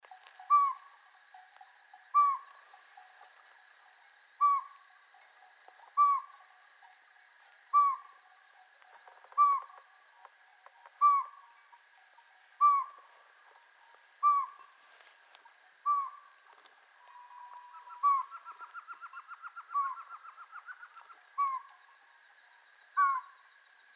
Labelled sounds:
Baja Pygmy Owl (Glaucidium hoskinsii)
- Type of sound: call
- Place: Rancho Guigero, Baja California Sur, Mexico
- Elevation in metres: 400
- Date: 2019-02-19 18:46